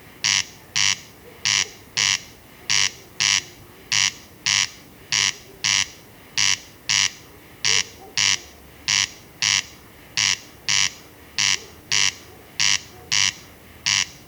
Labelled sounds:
Corn Crake (Crex crex)
- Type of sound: song